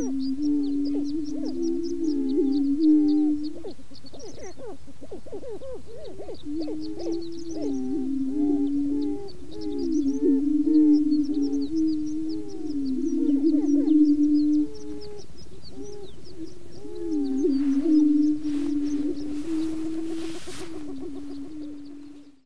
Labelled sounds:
Greater Prairie Chicken (Tympanuchus cupido)